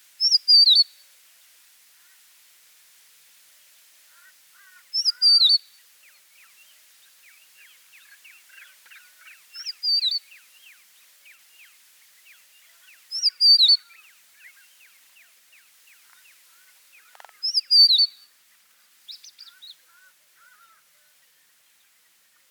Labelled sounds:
Rufous-naped Lark (Mirafra africana)
- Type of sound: song